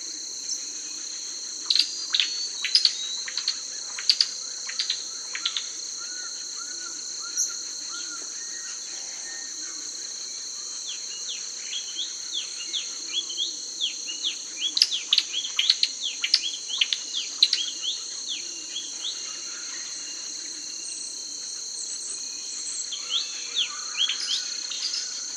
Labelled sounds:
Lowland Peltops (Peltops blainvillii)
- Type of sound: call